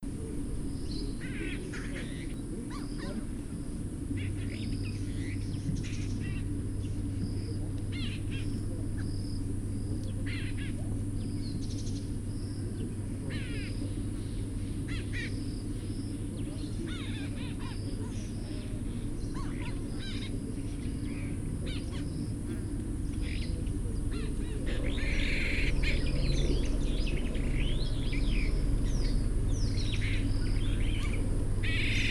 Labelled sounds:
Black-lored Babbler (Turdoides sharpei)
- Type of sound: call
- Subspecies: vepres
- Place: Moranis, Ol Pejeta, Segera (near Nanyuki), Central, Laikipia County, Kenya
- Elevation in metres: 1800
- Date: 2022-11-18 12:30